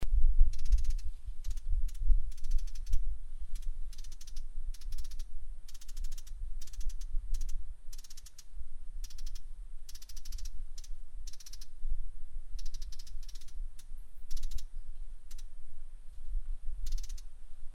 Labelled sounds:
White-breasted Wood Wren (Henicorhina leucosticta)
- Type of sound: call
- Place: Potes, Bahia Solano, Choco, Colombia
- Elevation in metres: 30
- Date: 2011-05-19 13:00
- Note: couple vocalizing naturally